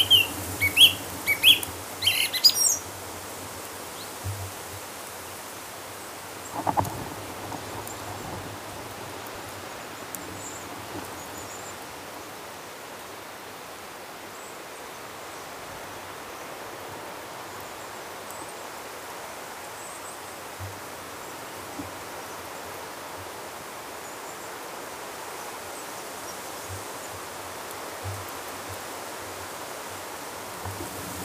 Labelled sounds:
Song Thrush (Turdus philomelos)
- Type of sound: song